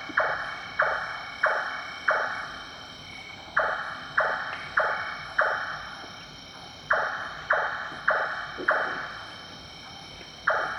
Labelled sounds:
Large-tailed Nightjar (Caprimulgus macrurus)
- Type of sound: song